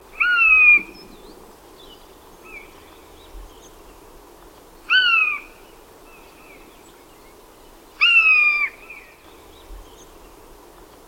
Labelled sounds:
Eurasian Jay (Garrulus glandarius)
- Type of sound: call
- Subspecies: corsicanus
- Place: Corte, Corsica, France
- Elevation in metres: 550
- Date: 2011-04-02 07:00